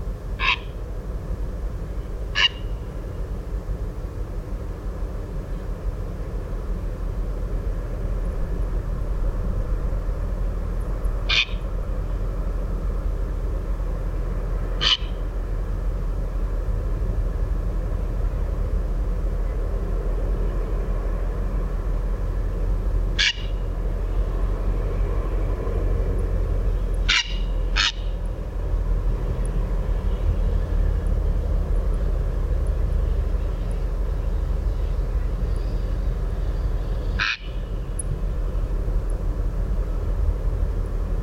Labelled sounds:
Purple Heron (Ardea purpurea)
- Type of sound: nocturnal flight call